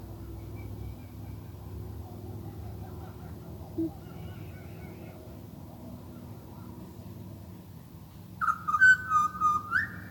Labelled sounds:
Pied Butcherbird (Cracticus nigrogularis)
- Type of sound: dawn song